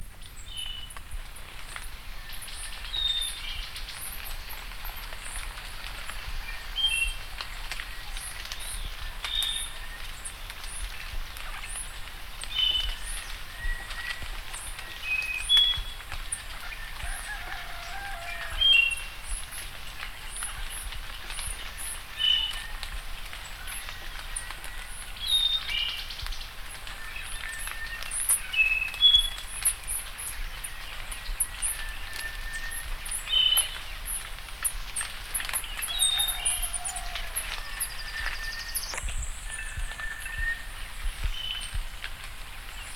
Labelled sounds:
Speckled Nightingale-Thrush (Catharus maculatus)
- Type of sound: song
- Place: Siberia near Comarapa, Santa Cruz, Bolivia
- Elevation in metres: 2400
- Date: 1994-12-24 06:00
- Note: ID certainty 100%. (Archiv. tape 26 side A track 30 seq. A)